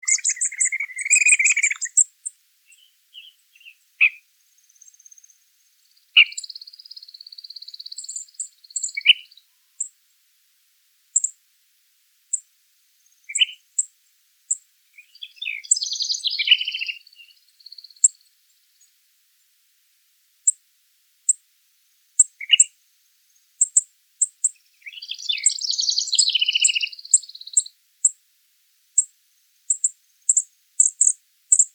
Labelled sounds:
Ash-throated Flycatcher (Myiarchus cinerascens)
- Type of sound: call, song
- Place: Geneva, Jefferson County, Oregon, United States
- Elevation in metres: 850
- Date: 2018-06-09 10:47